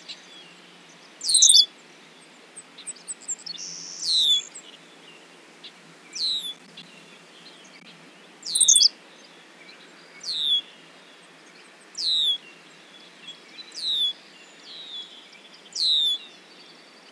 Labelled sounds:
Henslow's Sparrow (Centronyx henslowii)
- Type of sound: song